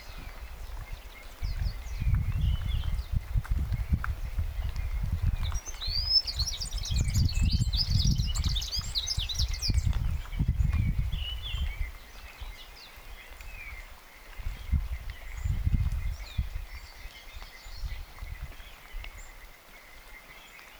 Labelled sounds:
Cape Canary (Serinus canicollis)
- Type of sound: call